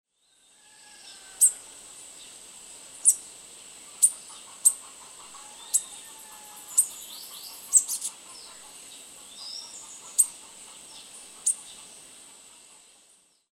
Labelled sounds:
Bananaquit (Coereba flaveola)
- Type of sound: call
- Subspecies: intermedia
- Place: Esmeraldas: Playa de Oro, village and vicinity, Río Santiago, Ecuador
- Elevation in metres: 60
- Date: 1999-07-29